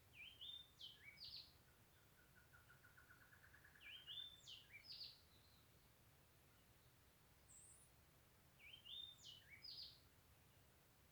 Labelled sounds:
Happy Wren (Pheugopedius felix)
- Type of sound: song